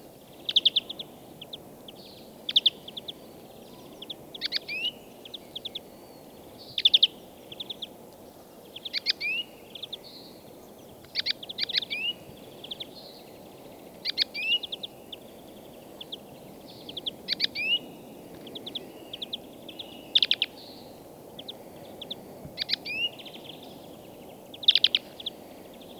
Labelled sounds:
European Greenfinch (Chloris chloris)